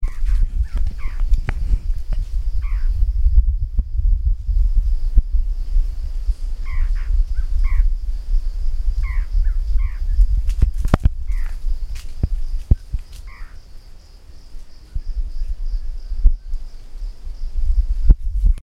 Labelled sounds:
Planalto Slaty Antshrike (Thamnophilus pelzelni)
- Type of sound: call
- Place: Israelândia, Israelândia, Goiás, Brazil
- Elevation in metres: 420
- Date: 2016-09-10 08:58
- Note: Into cerradão/floresta seca transition atop Pesque-Pague Pirarucu, with Rodrigo Mathias and Danilo Sousa